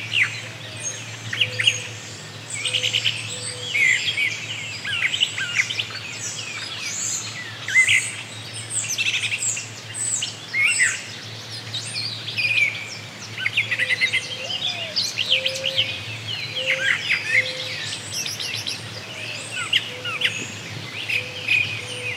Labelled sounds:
Brown Thrasher (Toxostoma rufum)
- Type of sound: song